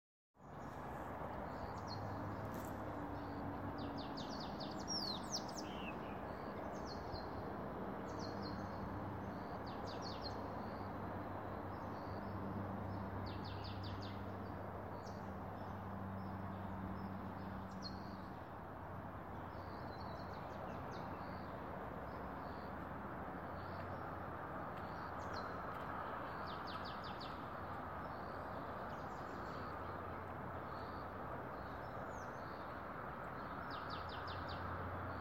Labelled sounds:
African Pied Wagtail (Motacilla aguimp)
- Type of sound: call
- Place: Nairobi, Nairobi County, Kenya
- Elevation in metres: 1800
- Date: 2017-04-26 07:36
- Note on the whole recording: The bird was perched on a rooftop and made calls in between morning ablutions. Head appeared gray and breast was white. Followed a pied wagtail when it flew by. It was not a barbet